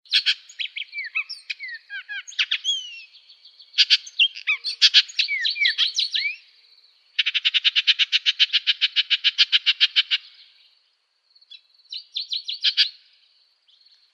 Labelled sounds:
Bullock's Oriole (Icterus bullockii)
- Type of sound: call, dawn song
- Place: Portal, Arizona, United States
- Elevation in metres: 1400
- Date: 2014-07-10 04:43
- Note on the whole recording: four changes of thicket during this recording; [as usual out in mesquite thickets outside of riparian]; 1st recording of this individual on this date